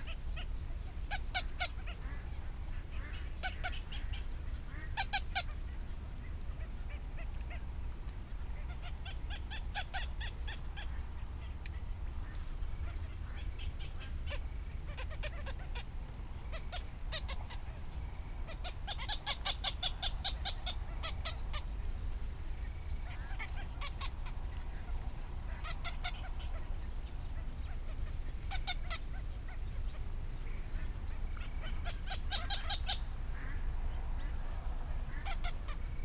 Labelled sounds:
Little Bittern (Ixobrychus minutus)
- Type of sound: begging call